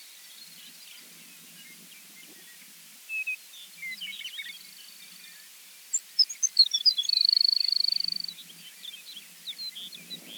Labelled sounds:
Baird's Sparrow (Centronyx bairdii)
- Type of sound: song